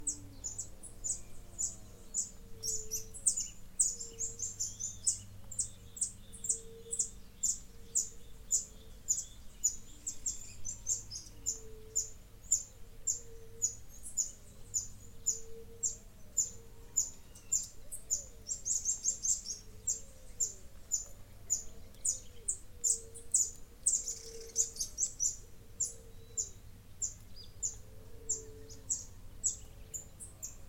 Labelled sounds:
Streaked Xenops (Xenops rutilans)
- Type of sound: call, song
- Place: Botucatu, São Paulo, Brazil
- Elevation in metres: 850
- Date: 2018-07-23 10:00